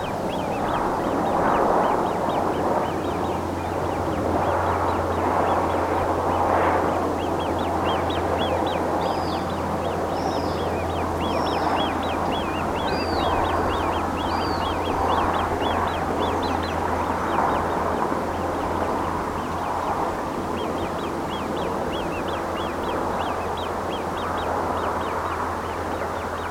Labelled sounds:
Western Marsh Harrier (Circus aeruginosus)
- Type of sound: begging call